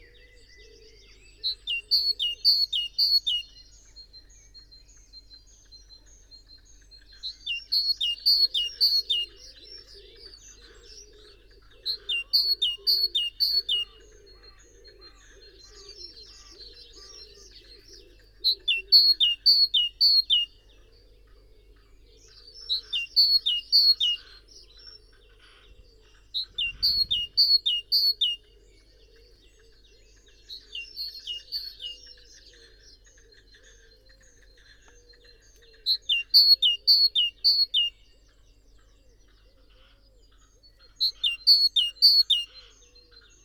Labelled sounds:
Great Tit (Parus major)